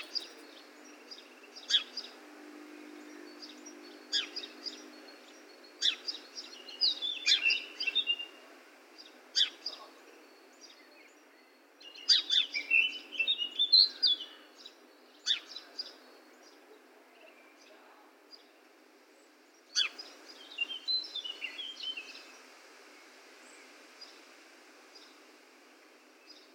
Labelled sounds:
House Sparrow (Passer domesticus)